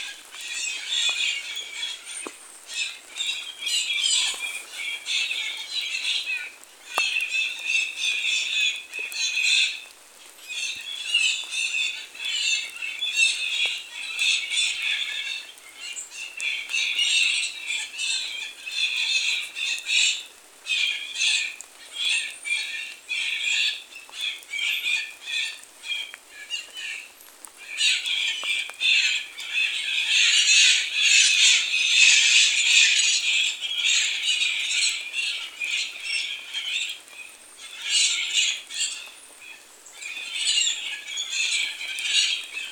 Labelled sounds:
Golden-plumed Parakeet (Leptosittaca branickii)